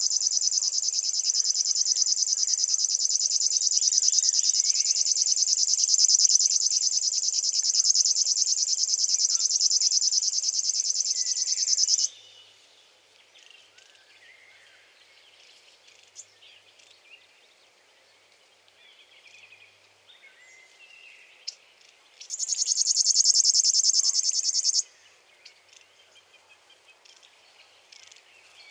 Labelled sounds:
River Warbler (Locustella fluviatilis)